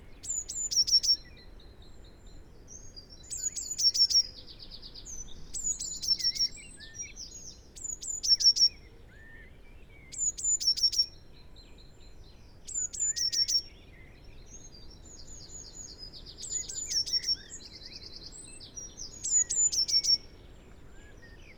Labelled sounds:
Eurasian Blue Tit (Cyanistes caeruleus)
- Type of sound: song